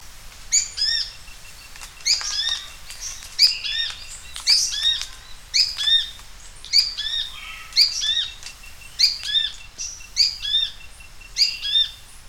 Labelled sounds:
Stripe-breasted Spinetail (Synallaxis cinnamomea)
- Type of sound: song
- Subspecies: aveledoi
- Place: Yacambu NP, Lara, Venezuela
- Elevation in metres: 1300
- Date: 1993-05-16
- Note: ID certainty 100%. (Archiv. tape 4 side B track 2 seq. A)